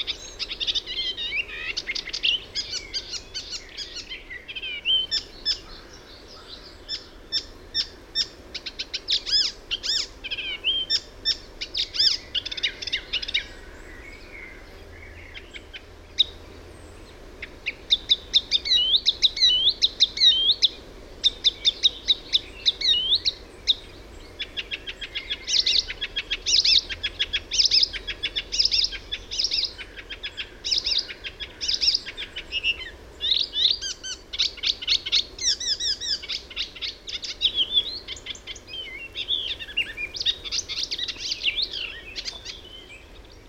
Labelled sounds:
Icterine Warbler (Hippolais icterina)
- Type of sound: song